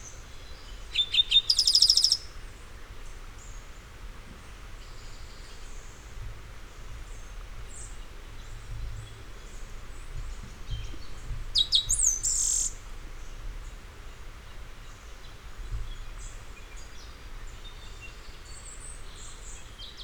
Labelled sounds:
Spotted Towhee (Pipilo maculatus)
- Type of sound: song